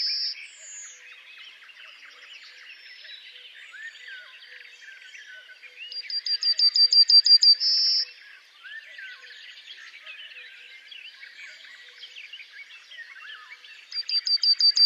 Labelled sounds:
Yellowhammer (Emberiza citrinella)
- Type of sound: song